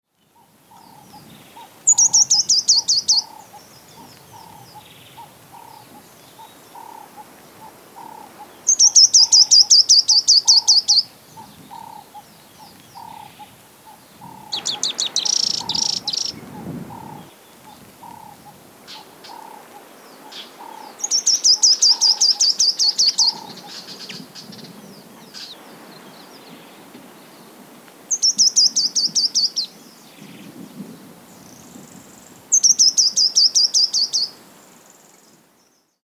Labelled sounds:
Burnt-necked Eremomela (Eremomela usticollis)
- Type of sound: song
- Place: Bushwillow Estate, Vaalkop Dam Nature Reserve, near Beestekraal, North West, South Africa
- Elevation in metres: 1000
- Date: 2016-12-24 09:30
- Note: A composite track with various cuts of eremomelas foraging and flying around in the canopy of some smallish Acacia trees